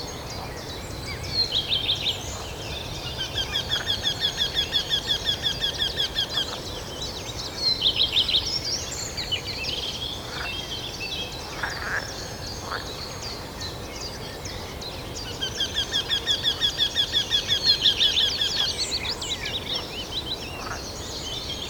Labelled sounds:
Eurasian Wryneck (Jynx torquilla)
- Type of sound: song